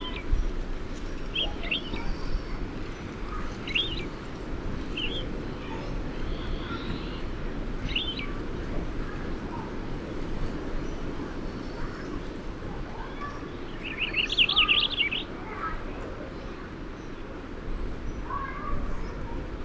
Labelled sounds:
Purple Finch (Haemorhous purpureus)
- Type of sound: song
- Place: Atascadero, California, Cerro Alto Campground, United States
- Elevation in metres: 320
- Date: 2013-03-17 09:35
- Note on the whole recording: I can't find a recording of a PF with similar call notes. Sounds like Cassin's, but the song matches PF with its slurry notes